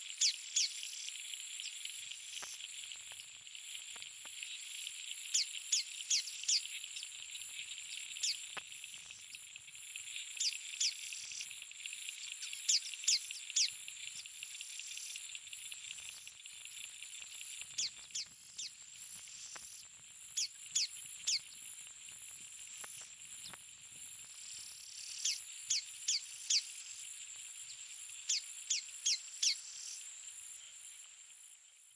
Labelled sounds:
Winding Cisticola (Cisticola marginatus)